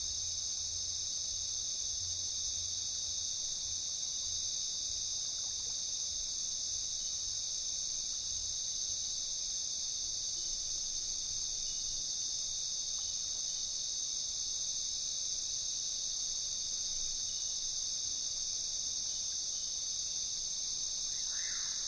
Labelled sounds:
Pauraque (Nyctidromus albicollis)